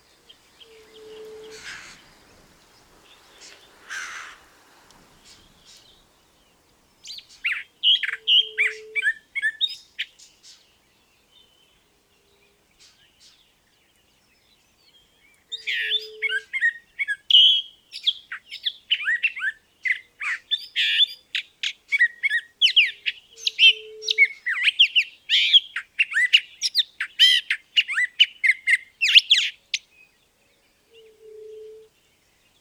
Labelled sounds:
Long-billed Thrasher (Toxostoma longirostre)